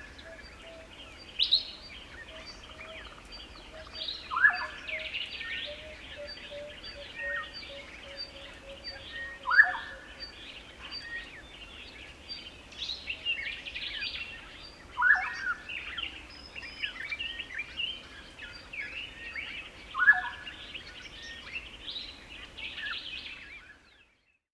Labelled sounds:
Black-headed Oriole (Oriolus larvatus)
- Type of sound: song